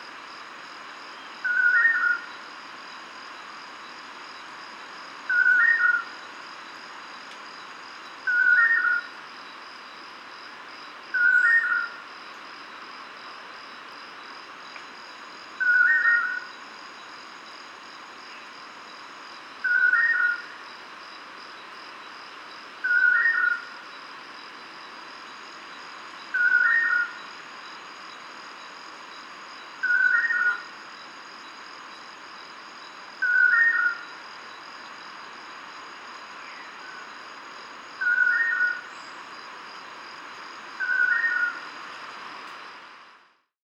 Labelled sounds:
Long-tailed Manakin (Chiroxiphia linearis)
- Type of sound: call